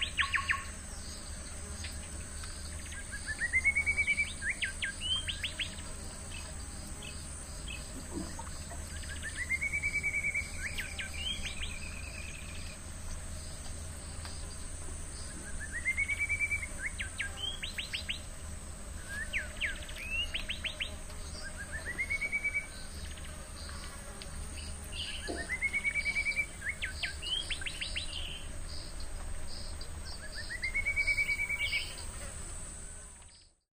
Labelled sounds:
Grey-capped Warbler (Eminia lepida)
- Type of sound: song